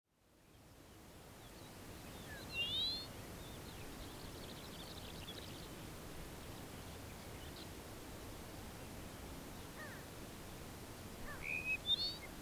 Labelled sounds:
Dupont's Lark (Chersophilus duponti)
- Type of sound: song
- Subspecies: duponti
- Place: El Planeron SEO reserve, Campo de Belchite (near Belchite), Zaragoza, Aragón, Spain
- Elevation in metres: 260
- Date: 2015-09-25 09:30
- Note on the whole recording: Bird not seen (they are like Sirens of the Steppe!) but vocalising well throughout with another singing distantly. Pin-tailed Sandgrouse flying over (0:09) etc